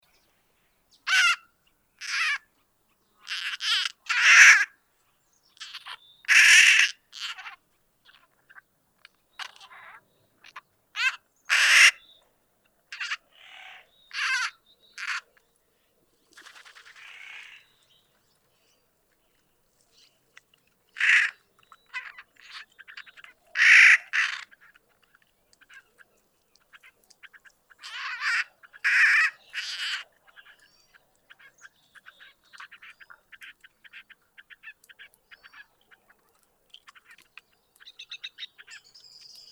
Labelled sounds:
Clark's Nutcracker (Nucifraga columbiana)
- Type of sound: call
- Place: Black Mountain, Conejos Co., Colorado, United States
- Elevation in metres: 3250
- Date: 2012-06-30 07:30
- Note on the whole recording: natural vocalization from a bird that was part of a group of 15-20, feeding on seeding Bristlecone pines. These calls from a bird perched a little away from the main flock, on top of a large Douglas Fir tree